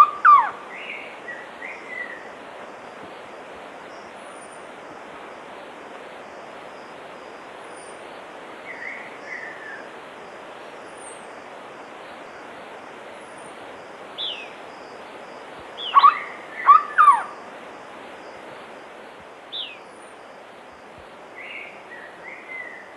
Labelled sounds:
Hooded Berryeater (Carpornis cucullata)